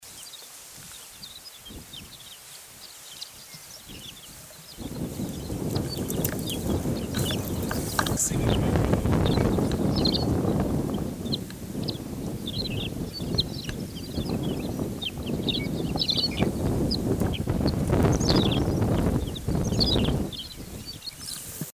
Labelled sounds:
Thick-billed Longspur (Rhynchophanes mccownii)
- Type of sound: song
- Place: Pawnee National Grassland, Colorado, United States
- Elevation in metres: 1400
- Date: 2010-04-25
- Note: A bit windy out here in Pawnee country